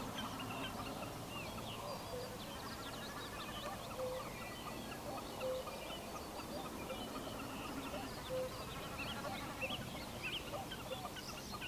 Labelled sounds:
Common Snipe (Gallinago gallinago)